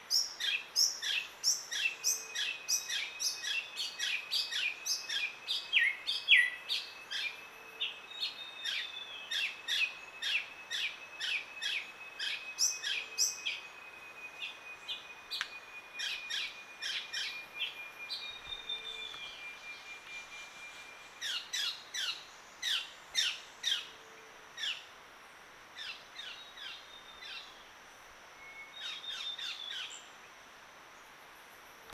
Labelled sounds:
Olive Tanager (Chlorothraupis frenata)